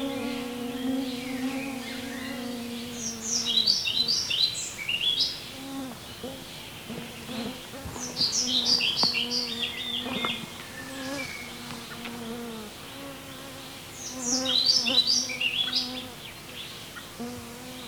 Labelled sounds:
European Pied Flycatcher (Ficedula hypoleuca)
- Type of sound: song